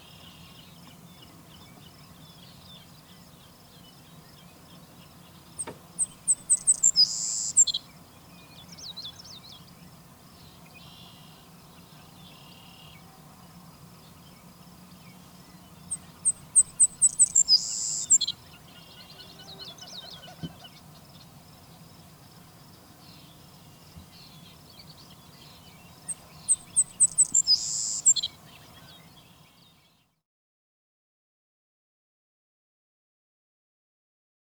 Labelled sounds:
Savannah Sparrow (Passerculus sandwichensis)
- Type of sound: song